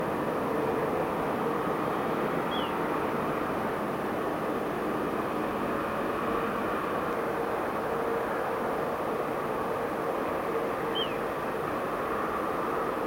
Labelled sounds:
Little Ringed Plover (Charadrius dubius)
- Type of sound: nocturnal flight call
- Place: Saint-Rambert-d'Albon, Drôme, Auvergne-Rhône-Alpes, France
- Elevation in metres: 160
- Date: 2019-04-09 01:00